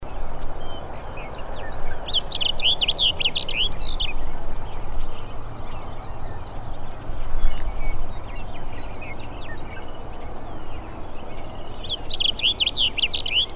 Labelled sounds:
Blue Grosbeak (Passerina caerulea)
- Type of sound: song
- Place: White Rocks/Dry Creek Trail Area, Boulder County, Colorado, United States
- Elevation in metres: 1500
- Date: 2015-05-31 05:25
- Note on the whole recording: Bird singing from weedy depression near Valmont Rd, ~20-30m from mic. Signal amplified several dB, and silence gap spans about 30 sec